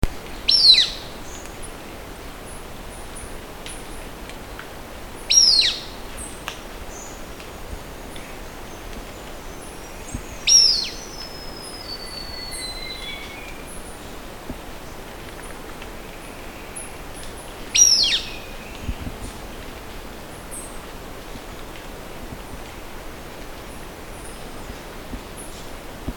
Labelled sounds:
White-rumped Hawk (Parabuteo leucorrhous)
- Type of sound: call
- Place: Estrada da Graciosa, Paraná state, Brazil
- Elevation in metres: 980
- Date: 2010-07-23 09:45
- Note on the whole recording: Calling from tree perch